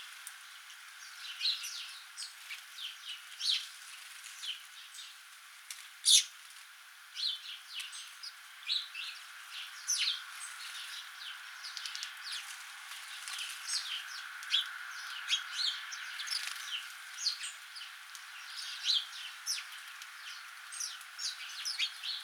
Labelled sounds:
House Sparrow (Passer domesticus)